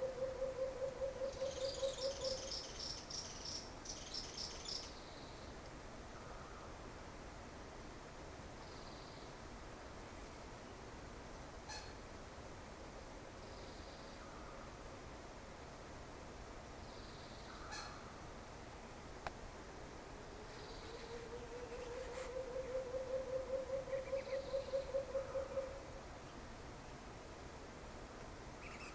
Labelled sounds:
Chestnut-throated Huet-huet (Pteroptochos castaneus)